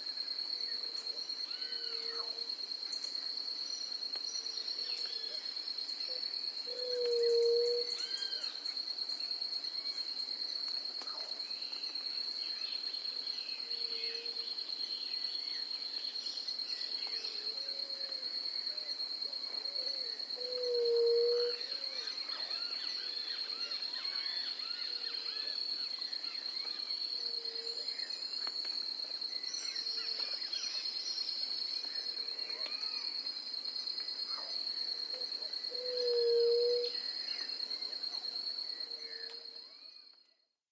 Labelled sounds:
White-tipped Dove (Leptotila verreauxi)
- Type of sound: song